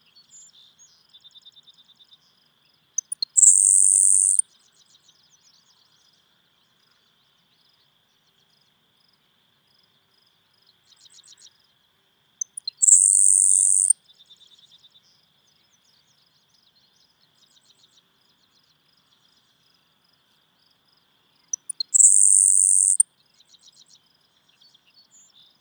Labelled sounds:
Grasshopper Sparrow (Ammodramus savannarum)
- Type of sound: song